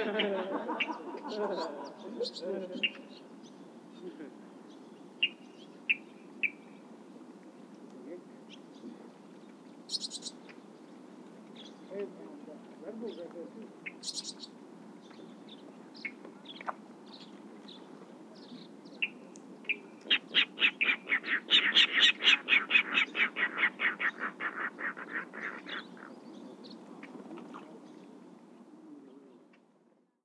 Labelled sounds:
Virginia Rail (Rallus limicola)